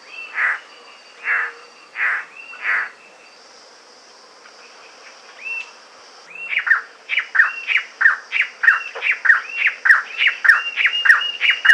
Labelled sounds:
Mato Grosso Antbird (Cercomacra melanaria)